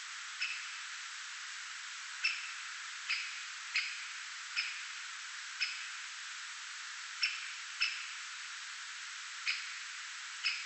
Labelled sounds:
Great Spotted Woodpecker (Dendrocopos major)
- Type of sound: call